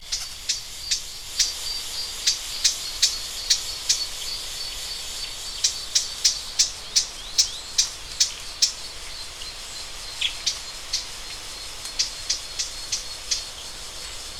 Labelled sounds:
Trilling Gnatwren (Ramphocaenus melanurus)